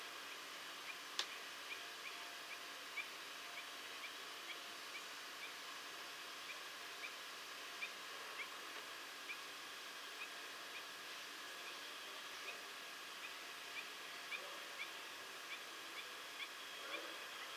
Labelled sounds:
Black-winged Stilt (Himantopus himantopus)
- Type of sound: nocturnal flight call
- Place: Plaça Vila VNG - Catalunya, Spain
- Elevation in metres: 20
- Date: 2021-04-27 23:09